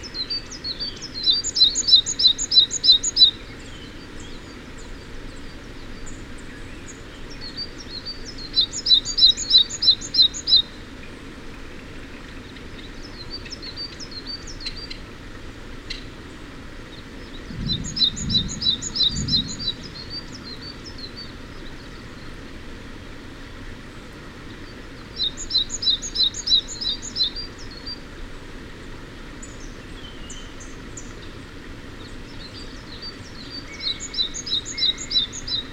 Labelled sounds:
Japanese Tit (Parus minor)